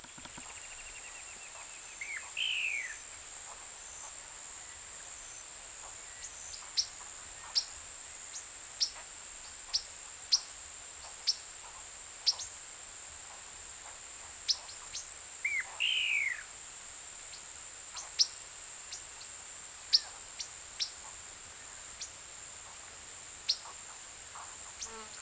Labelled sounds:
Riparian Antbird (Cercomacroides fuscicauda)
- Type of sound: call, song
- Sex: male
- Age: adult
- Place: Los Indios, Pando, Bolivia
- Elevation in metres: 110
- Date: 2023-09-22 16:28